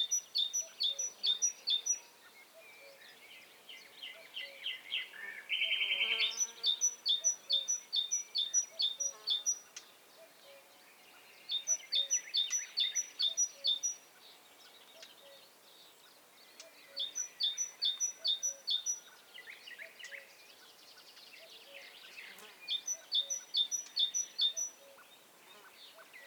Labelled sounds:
Great Tit (Parus major)
- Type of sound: song